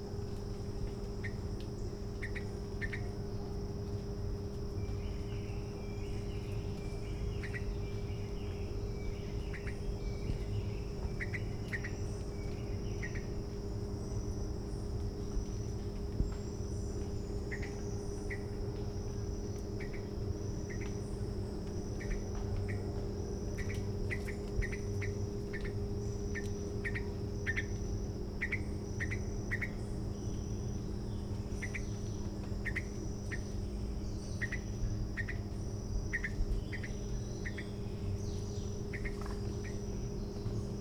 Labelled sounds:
White-breasted Wood Wren (Henicorhina leucosticta)
- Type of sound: duet